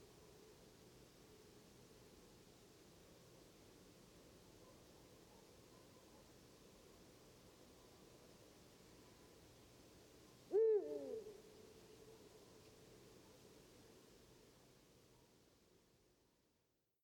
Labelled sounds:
Eurasian Eagle-Owl (Bubo bubo)
- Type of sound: song